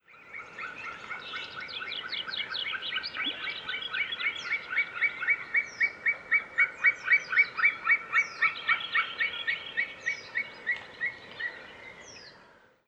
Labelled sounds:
White-tailed Eagle (Haliaeetus albicilla)
- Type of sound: song
- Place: Fårskäret, Nordmaling Municipality, Västerbottens län, Sweden
- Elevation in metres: 0
- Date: 2021-04-25 07:00